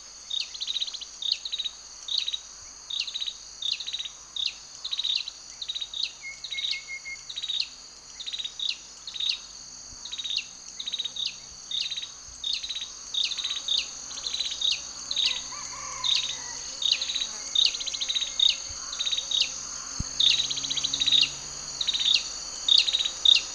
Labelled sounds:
Dark-necked Tailorbird (Orthotomus atrogularis)